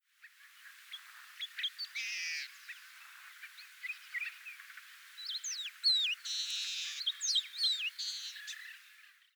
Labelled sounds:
Long-tailed Meadowlark (Leistes loyca)
- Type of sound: song
- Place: Tranque Pitama, Chile
- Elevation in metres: 320
- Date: 2015-09-18 17:00